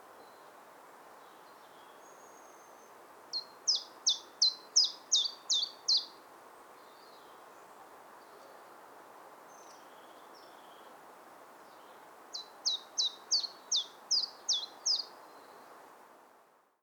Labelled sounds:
Common Chiffchaff (Phylloscopus collybita)
- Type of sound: song